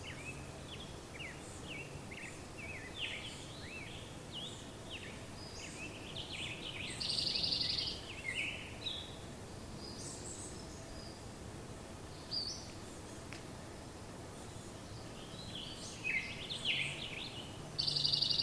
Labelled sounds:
Black-headed Grosbeak (Pheucticus melanocephalus)